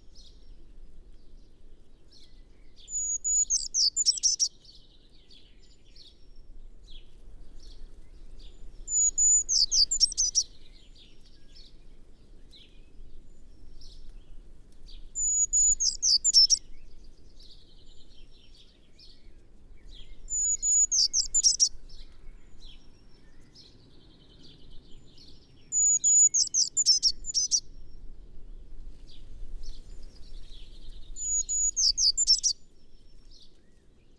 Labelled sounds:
Eurasian Blue Tit (Cyanistes caeruleus)